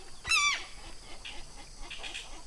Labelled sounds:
Large-billed Tern (Phaetusa simplex)
- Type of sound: flight call
- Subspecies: chloropoda
- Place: Pouso Alegre, Mato Grosso, Brazil
- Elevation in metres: 120
- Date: 2017-07-20 16:15